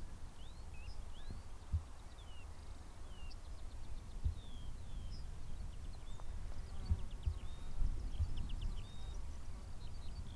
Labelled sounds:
Common Quail (Coturnix coturnix)
- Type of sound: song